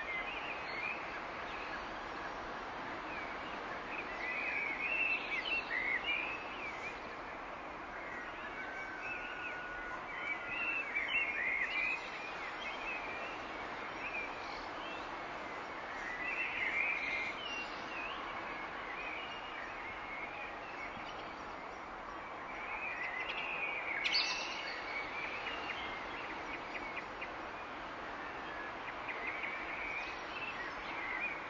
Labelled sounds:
Common Blackbird (Turdus merula)